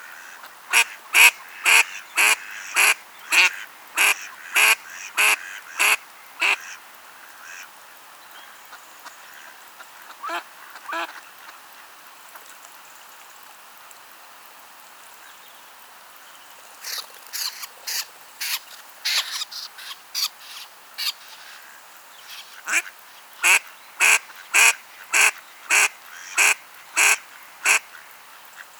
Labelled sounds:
Mallard (Anas platyrhynchos)
- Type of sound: alarm call, call, various calls
- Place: Gif-sur-Yvette, Essonne, Île-de-France, France
- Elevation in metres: 70
- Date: 2021-01-11 18:00